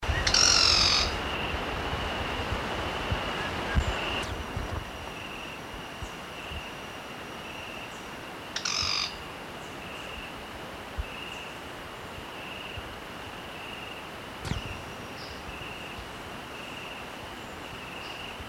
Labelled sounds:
Black-and-white Tody-Flycatcher (Poecilotriccus capitalis)
- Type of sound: call
- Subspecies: capitalis
- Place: Zamora-Chinchipe: above 'Cabañas Yankuam' 2 km S Las Orchideas, Nangaritza Valley, Ecuador
- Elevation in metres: 1100
- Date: 2007-04-07 09:30